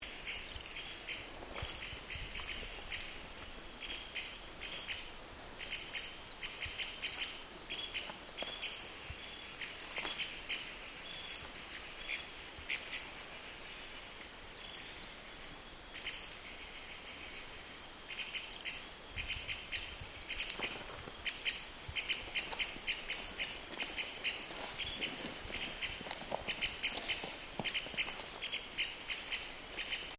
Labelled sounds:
Fire-tailed Myzornis (Myzornis pyrrhoura)
- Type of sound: song
- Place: Eaglenest Wildlife Sanctuary, Arunachal Pradesh, India
- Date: 2009-02-14